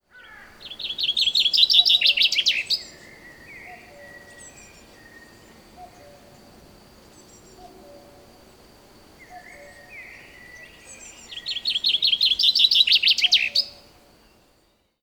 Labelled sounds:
Common Chaffinch (Fringilla coelebs)
- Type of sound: song
- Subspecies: coelebs
- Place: Lisle-sur-Tarn, Tarn, Occitanie, France
- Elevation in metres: 260
- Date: 2017-05-13 19:55